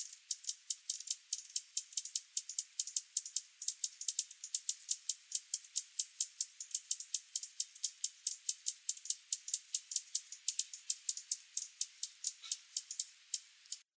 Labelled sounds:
Anna's Hummingbird (Calypte anna)
- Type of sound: call